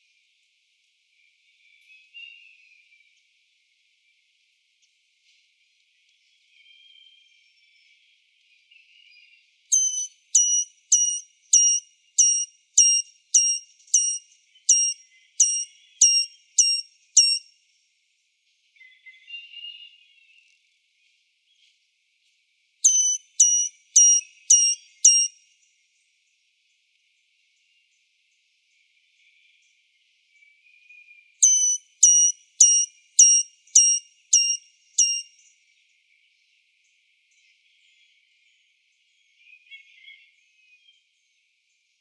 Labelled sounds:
Violet-crowned Hummingbird (Leucolia violiceps)
- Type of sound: song